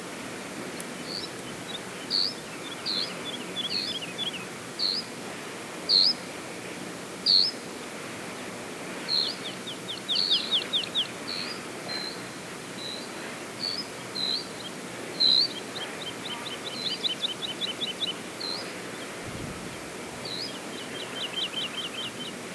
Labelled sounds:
Iberian Grey Shrike (Lanius meridionalis)
- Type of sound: call
- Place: Budens, Vila do Bispo, Faro, Portugal
- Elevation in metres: 130
- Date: 2020-10-03 10:30